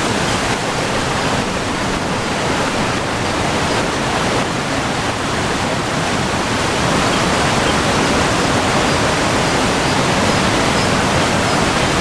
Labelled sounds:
Torrent Duck (Merganetta armata)
- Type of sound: alarm calling